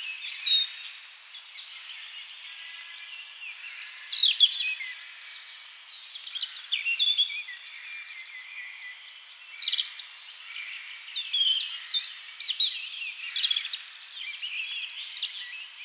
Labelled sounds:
European Robin (Erithacus rubecula)
- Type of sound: song